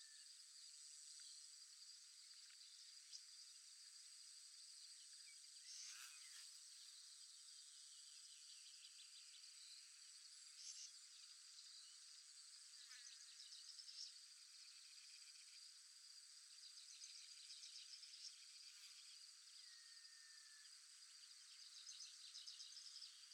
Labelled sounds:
Montezuma Quail (Cyrtonyx montezumae)
- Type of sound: song